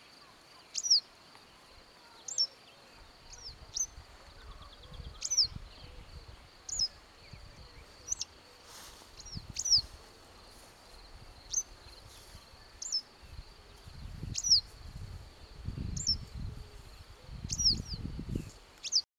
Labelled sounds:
Western Yellow Wagtail (Motacilla flava)
- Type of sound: song